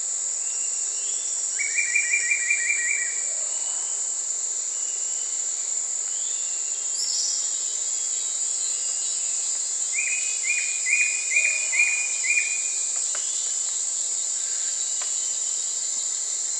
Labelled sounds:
Lawrence's Thrush (Turdus lawrencii)
- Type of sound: song